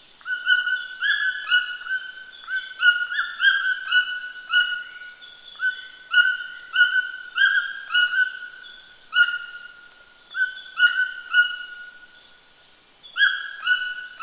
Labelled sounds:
White-throated Toucan (Ramphastos tucanus)
- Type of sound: song